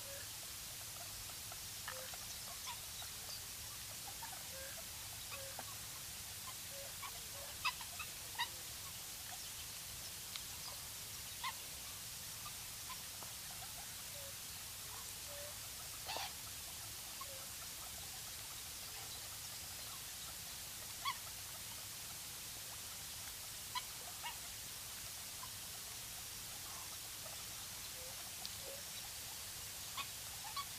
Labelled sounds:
Black-winged Stilt (Himantopus himantopus)
- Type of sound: call